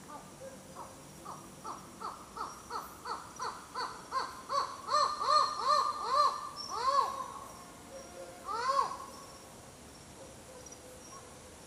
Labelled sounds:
Collared Forest Falcon (Micrastur semitorquatus)
- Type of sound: song
- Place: Navegantes, Navegantes, Santa Catarina, Brazil
- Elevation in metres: 0
- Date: 2017-03-07 18:00